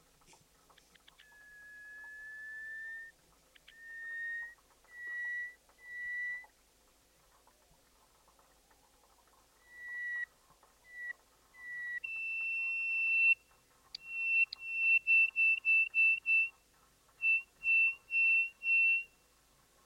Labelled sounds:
Greater Hoopoe-Lark (Alaemon alaudipes)
- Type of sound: song
- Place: Tata, Souss Massa, Morocco
- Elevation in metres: 700
- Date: 2019-02-05 09:25